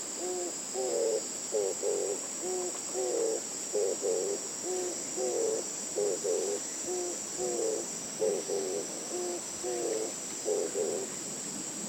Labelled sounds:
Oriental Turtle Dove (Streptopelia orientalis)
- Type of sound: song
- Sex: male
- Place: Gunsan, Jeollabuk-do, South Korea
- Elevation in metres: 20
- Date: 2020-09-17 15:30